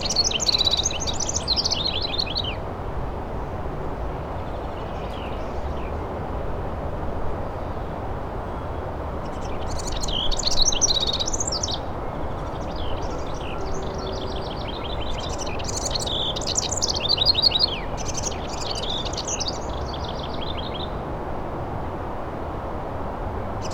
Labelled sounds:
House Wren (Troglodytes aedon)
- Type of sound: song